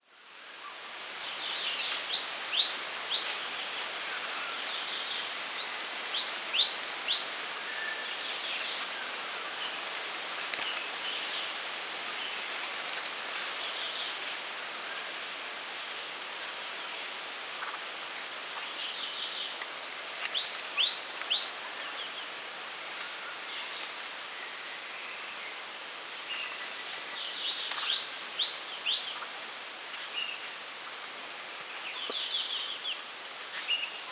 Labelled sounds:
Grey-chinned Minivet (Pericrocotus solaris)
- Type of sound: song
- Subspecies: rubrolimbatus
- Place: Doi Lang West Slope, Doi Pha Hom Pok National Park, Fang, Chiang Mai, Thailand
- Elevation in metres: 1700
- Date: 2019-02-23 08:34